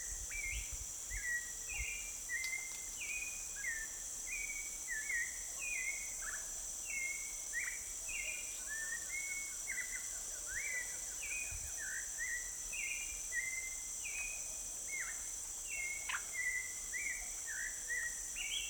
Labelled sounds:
Hauxwell's Thrush (Turdus hauxwelli)
- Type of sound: song